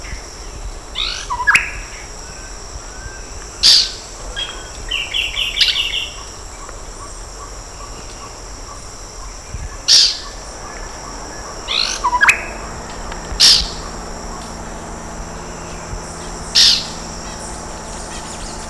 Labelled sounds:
Black-bellied Wren (Pheugopedius fasciatoventris)
- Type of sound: song, short song
- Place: Panama Canopy Tower, Panama
- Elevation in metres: 240
- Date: 2000-12-26